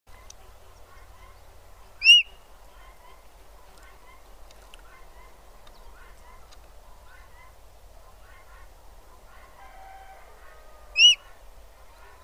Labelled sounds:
Black-winged Kite (Elanus caeruleus)
- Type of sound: call, flight call
- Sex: female, male
- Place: espartinas, sevilla, andalucía, Spain
- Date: 2017-01-07